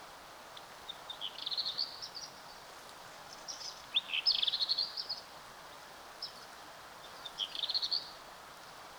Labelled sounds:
Black Redstart (Phoenicurus ochruros)
- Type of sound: call, song
- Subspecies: phoenicuroides
- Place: Zereg, Khovd, Mongolia
- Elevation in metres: 2100
- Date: 2022-09-02 06:05